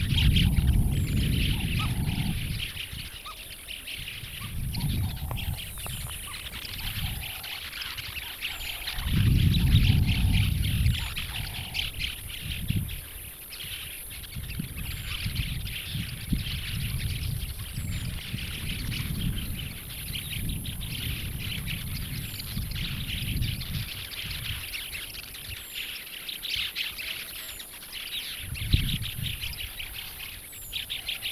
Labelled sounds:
South African Cliff Swallow (Petrochelidon spilodera)
- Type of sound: call